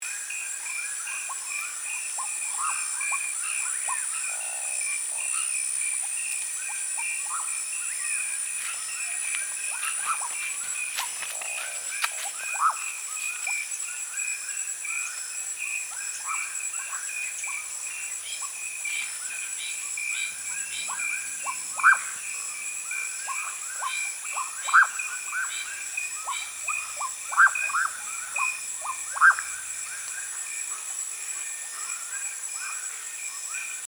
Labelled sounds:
Pauraque (Nyctidromus albicollis)
- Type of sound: call, song
- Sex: male
- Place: Reserva Ecológica de Guapi Açu (REGUA), RJ, Brazil
- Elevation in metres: 30
- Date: 2017-10-11 18:00
- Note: This began as a call made by a male doing a sort of wing-lifting display while sitting on the ground with a female nearby. Then there was sort of an aerial chase that was presumed to be part of courtship. About 40ft away near a wetland